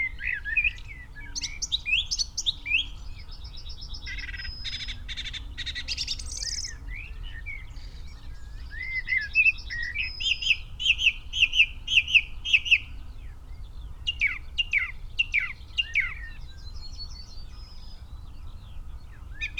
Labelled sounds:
Song Thrush (Turdus philomelos)
- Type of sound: song